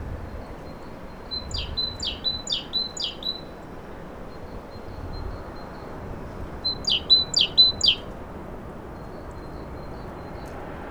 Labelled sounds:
Great Tit (Parus major)
- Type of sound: song
- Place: Gimillan, near Cogne, Valle d'Aosta, Italy
- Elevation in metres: 1800
- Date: 2024-04-28 16:48